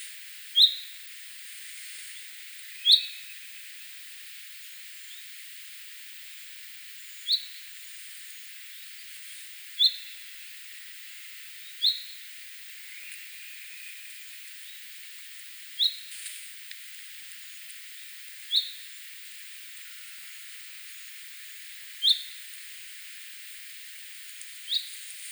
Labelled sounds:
Common Chaffinch (Fringilla coelebs)
- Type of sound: call
- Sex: male
- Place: Aftonvägen, Tullinge, Stockholm, Sweden
- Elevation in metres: 60
- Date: 2024-03-27 16:30
- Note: Amplification, noise filtering